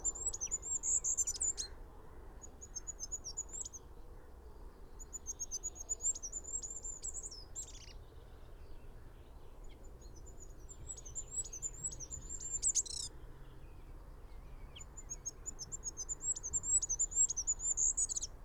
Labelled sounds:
Goldcrest (Regulus regulus)
- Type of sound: song
- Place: Ryedale District (near West Lutton), North Yorkshire, England, United Kingdom
- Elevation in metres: 100
- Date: 2017-03-10 07:15